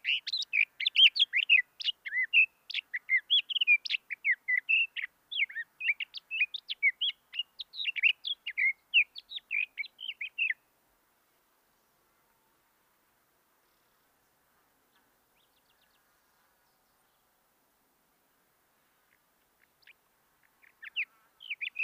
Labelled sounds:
Sage Thrasher (Oreoscoptes montanus)
- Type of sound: song